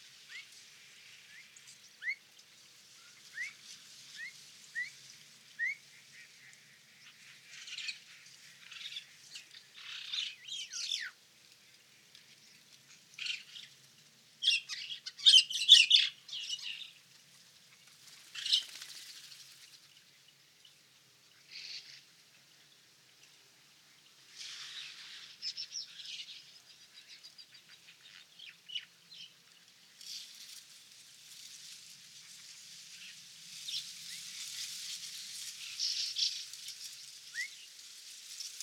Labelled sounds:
White-cheeked Starling (Spodiopsar cineraceus)
- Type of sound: call